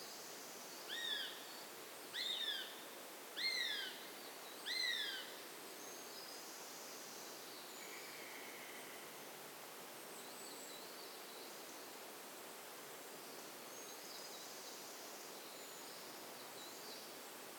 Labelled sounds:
Northern Goshawk (Accipiter gentilis)
- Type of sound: begging call